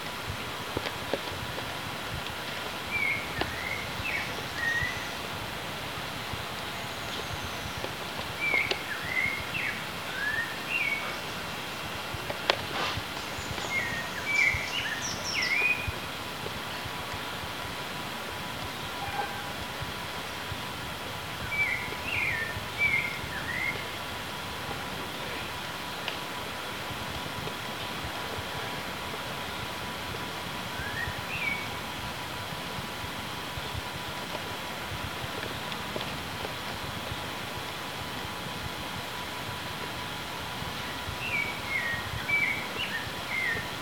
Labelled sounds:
Clay-colored Thrush (Turdus grayi)
- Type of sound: song